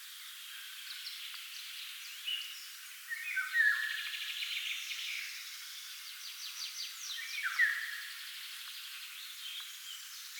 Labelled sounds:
Eurasian Golden Oriole (Oriolus oriolus)
- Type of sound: song